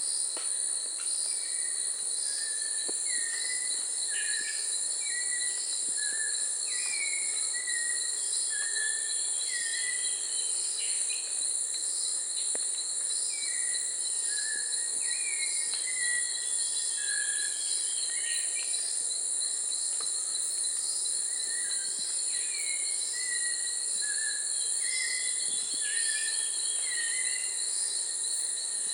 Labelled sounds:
White-necked Thrush (Turdus albicollis)
- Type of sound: song
- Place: Iturralde, Departamento de La Paz, Bolivia
- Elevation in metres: 360
- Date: 2017-11-10 17:30
- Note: Characteristic see-saw song. High pass 250 Hz, amplified, intervals not shortened